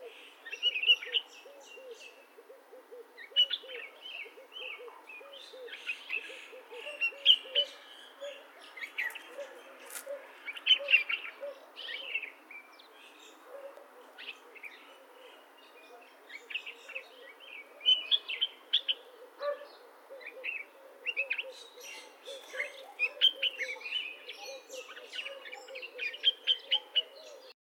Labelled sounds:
African Red-eyed Bulbul (Pycnonotus nigricans)
- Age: juvenile
- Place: City of Matlosana (near Klerksdorp), Southern DC, North West, South Africa
- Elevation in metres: 1300
- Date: 2021-03-19 16:30
- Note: Two young birds in suburban garden